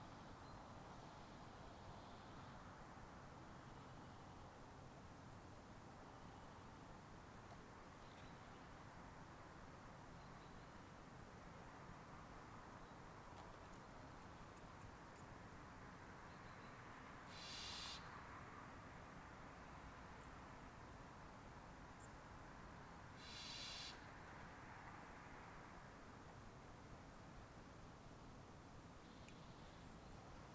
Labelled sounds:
Western Barn Owl (Tyto alba)
- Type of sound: begging call
- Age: nestling
- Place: Leszno (near Lipno), Leszno, Wielkopolskie, Poland
- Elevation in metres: 100
- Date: 2021-10-31 07:21
- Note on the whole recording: Nestlings (5 pull.) in the nest (air duct on the top of 4 storey buidling). Recorder: Zoom H5. The same birds and location as on XC691986